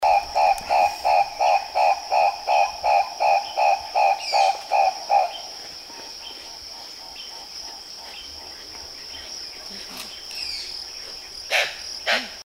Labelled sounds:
Yellow-billed Turaco (Tauraco macrorhynchus)
- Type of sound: call, song
- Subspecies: verreauxii
- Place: Mount Cameroon, Cameroon
- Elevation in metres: 1100
- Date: 2012-03-27
- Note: several birds seen moving through an open forest patch